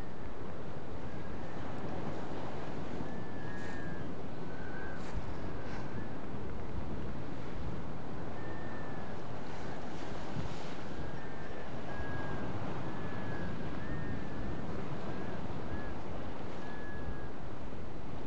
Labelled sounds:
Black Scoter (Melanitta americana)
- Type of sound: song